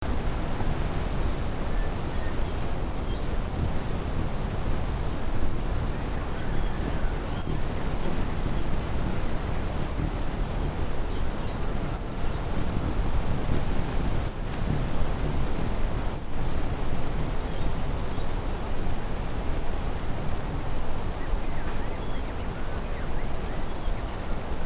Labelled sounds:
White-whiskered Hermit (Phaethornis yaruqui)
- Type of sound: subsong
- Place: Distrito Metropolitano de Quito, Pichincha, Parroquia Nanegalito, Nueva Granada, Hacienda Los Yumbos, Ecuador
- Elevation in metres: 1600
- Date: 2020-08-30 06:58